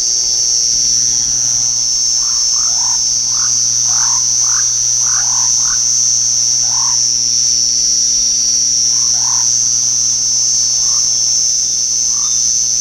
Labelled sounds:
Blackish Nightjar (Nyctipolus nigrescens)